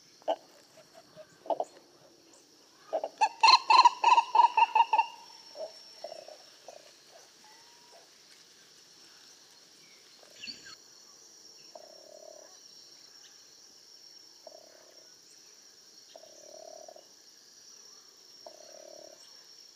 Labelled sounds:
Green Ibis (Mesembrinibis cayennensis)
- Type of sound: call
- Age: adult
- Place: Barba Azul Nature Reserve, Beni, Bolivia
- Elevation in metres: 150
- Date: 2021-11-18 05:51
- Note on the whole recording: a single bird in flight giving single tuck notes and then one chortle (good, 0:12); interval shortened at 0:21 for the same bird, which had landed in a cecropia tree and continued to make intermittent short growling or snoring sounds (gain adjusted a couple of times, louder after 2:19), rather boringly the same calling over many minutes until 7:29, then giving a full call as it took of at the end; I am guessing it is some type of advertising call, or perhaps there is a mate with a nest nearby?